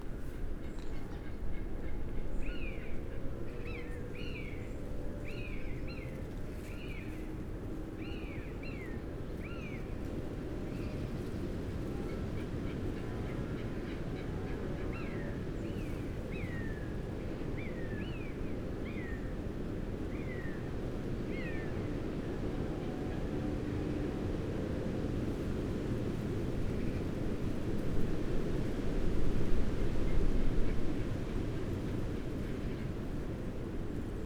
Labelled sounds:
Common Buzzard (Buteo buteo)
- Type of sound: call, flight call
- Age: adult
- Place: Ryedale District, (near West Lutton), North Yorkshire, England, United Kingdom
- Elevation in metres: 110
- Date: 2019-12-14 08:41
- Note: Buzzard call ... parabolic ... not filtered ... parabolic